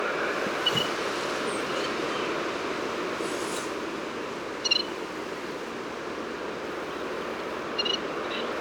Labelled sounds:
Oriental Pratincole (Glareola maldivarum)
- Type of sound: call
- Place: Dongyin Nursery, Taiwan
- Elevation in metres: 20
- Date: 2020-04-13 18:00